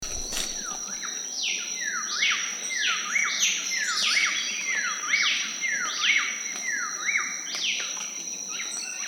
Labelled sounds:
Moustached Wren (Pheugopedius genibarbis)
- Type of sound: song
- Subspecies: genibarbis
- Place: Porto Seguro, Bahia, Brazil
- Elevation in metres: 80
- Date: 2012-05-16 06:00
- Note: FNJV 29820 - Casa da Floresta